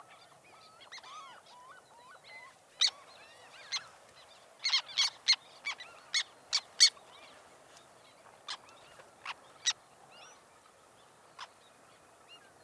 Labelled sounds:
Black Tern (Chlidonias niger)